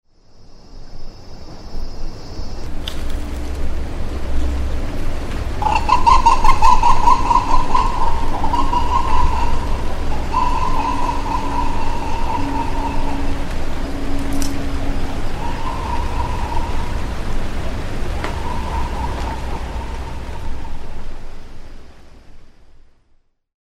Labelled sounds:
Green Ibis (Mesembrinibis cayennensis)
- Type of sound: song
- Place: Parque Anhanguera, São Paulo - SP, Brazil
- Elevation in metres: 740
- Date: 2011-04-27 18:40